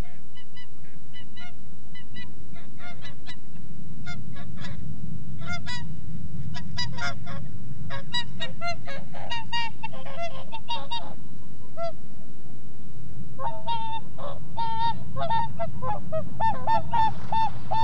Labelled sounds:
Whooper Swan (Cygnus cygnus)
- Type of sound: nocturnal flight call